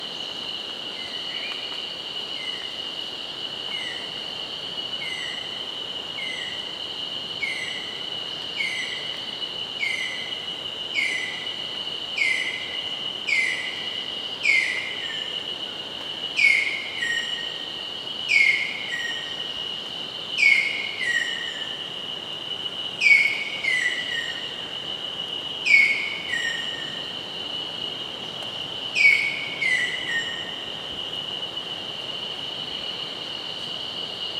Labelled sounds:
Blue-breasted Kingfisher (Halcyon malimbica)
- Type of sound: song
- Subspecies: dryas
- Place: Pagué, Príncipe, Sao Tome
- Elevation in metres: 70
- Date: 2016-07-06 05:30
- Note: vocally quite distinct compared to birds from mainland Africa